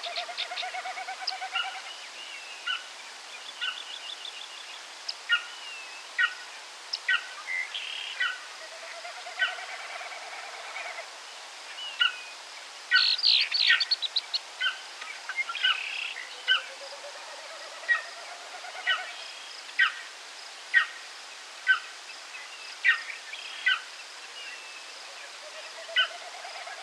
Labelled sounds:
Golden Eagle (Aquila chrysaetos)
- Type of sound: call